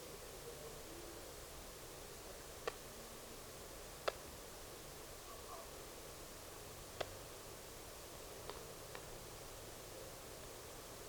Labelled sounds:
Long-eared Owl (Asio otus)
- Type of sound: song
- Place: Tjele, Viborg Municipality, Central Denmark Region, Denmark
- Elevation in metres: 10
- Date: 2022-03-05 23:30
- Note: With wing-clap